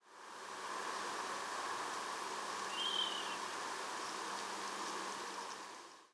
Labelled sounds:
Water Rail (Rallus aquaticus)
- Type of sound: nocturnal flight call
- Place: Hampden Park, East Sussex, United Kingdom
- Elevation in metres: 20
- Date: 2023-11-11 02:00